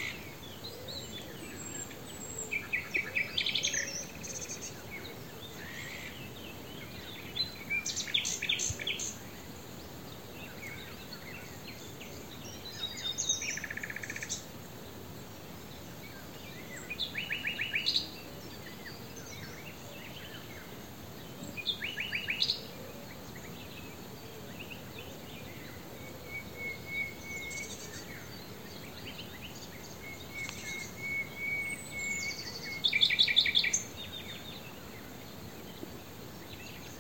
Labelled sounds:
Common Nightingale (Luscinia megarhynchos)
- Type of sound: song